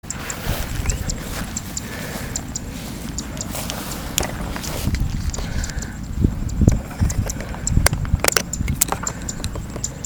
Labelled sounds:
Zitting Cisticola (Cisticola juncidis)
- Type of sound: call
- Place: tx. Ninh Hòa, Khánh Hòa, Vietnam
- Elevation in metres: 10
- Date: 2016-01-08 08:00